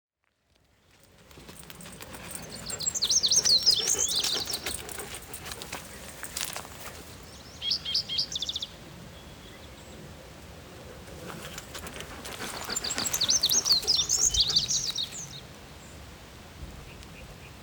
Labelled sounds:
Lazuli Bunting (Passerina amoena)
- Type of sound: song
- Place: Hewlett Gulch, Larimer Cty, Colorado, United States
- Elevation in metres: 1700
- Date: 2022-07-11 9:10